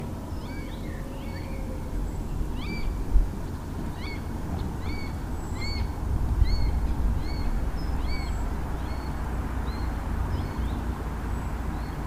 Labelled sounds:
Western Marsh Harrier (Circus aeruginosus)
- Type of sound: call
- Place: Loosbroek, Bernheze, Noord-Brabant, Netherlands
- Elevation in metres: 10
- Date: 2021-05-02 09:28